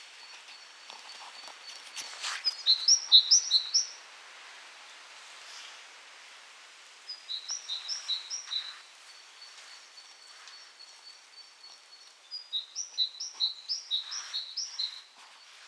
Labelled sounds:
Great Tit (Parus major)
- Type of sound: song